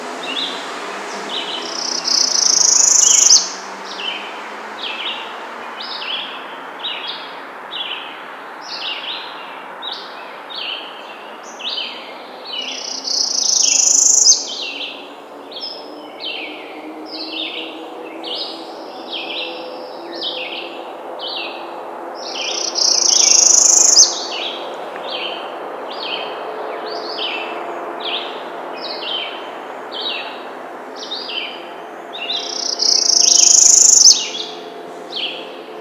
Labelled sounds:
Northern Parula (Setophaga americana)
- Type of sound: song
- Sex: male
- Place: West Mount Vernon, Kennebec County, Maine, United States
- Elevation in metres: 110
- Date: 2019-07-04 07:27
- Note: Recorded at a range of about 5 meters in a mixed northern hardwood forest. Equipment: Sony PCM-M10 and a Sennheiser ME67